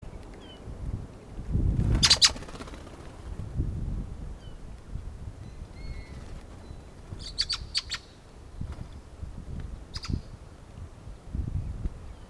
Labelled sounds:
Ring Ouzel (Turdus torquatus)
- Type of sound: alarm call
- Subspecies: amicorum
- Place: Lerik, Ardabil Province, Azerbaijan
- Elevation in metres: 2200
- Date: 2019-04-07 19:00